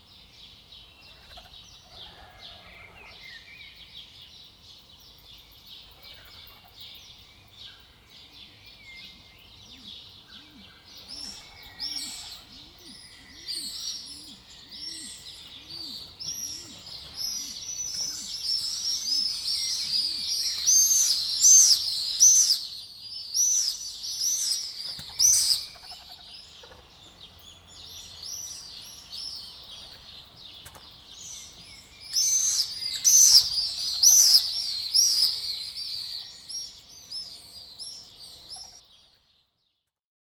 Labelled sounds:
Pallid Swift (Apus pallidus)